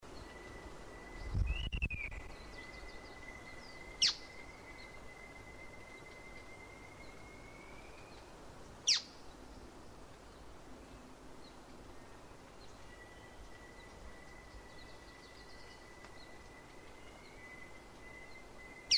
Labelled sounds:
Ash-colored Tapaculo (Myornis senilis)
- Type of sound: call, song
- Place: Reserva Tapichalaca, Valladolid, Zamora-Chinchipe, Ecuador
- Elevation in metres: 2500
- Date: 2005-12-21 08:00